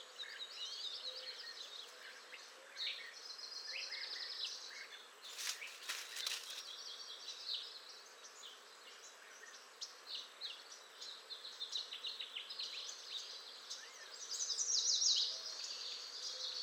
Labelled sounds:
Gila Woodpecker (Melanerpes uropygialis)
- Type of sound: call